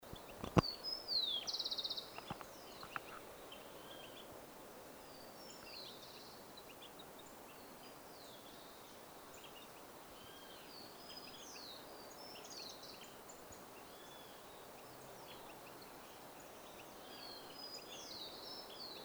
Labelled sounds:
European Goldfinch (Carduelis carduelis)
- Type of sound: call, song
- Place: Vivero de Miramar, Miramar, Buenos Aires, Argentina
- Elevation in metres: 3
- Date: 2010-01-28